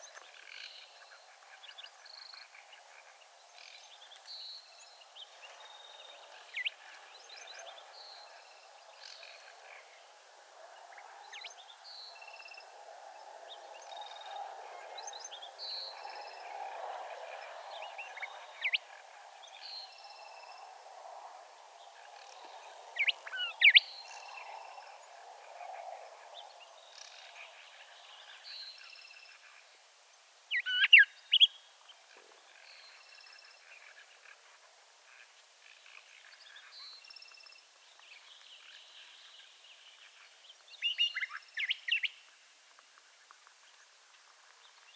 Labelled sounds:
Curve-billed Thrasher (Toxostoma curvirostre)